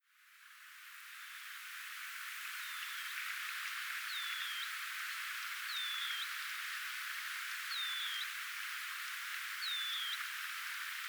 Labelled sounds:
Band-winged Nightjar (Systellura longirostris)
- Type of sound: call
- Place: Quebrada de las Masas, Chile
- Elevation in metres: 2500
- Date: 2016-03-12 20:30
- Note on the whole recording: Firstly started the call of Band-winged Nightjar, later start a Magellanic tapaculo cal, in the third time, an NN bird started to call (reminds my a raptor like a mountain caracara, but the bird was not seen) and finally started a call of Moustached Turca (one note)